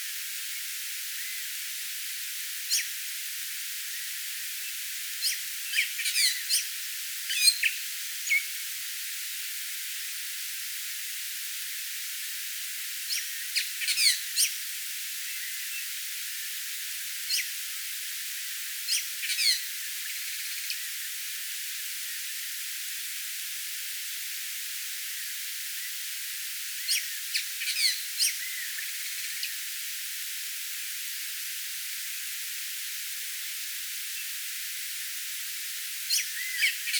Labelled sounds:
Austral Blackbird (Curaeus curaeus)
- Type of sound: song